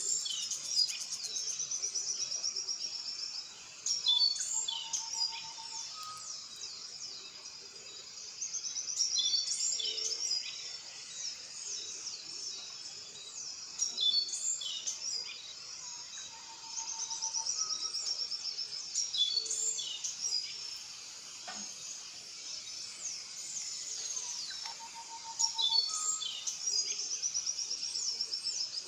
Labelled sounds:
Orange-billed Nightingale-Thrush (Catharus aurantiirostris)
- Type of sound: song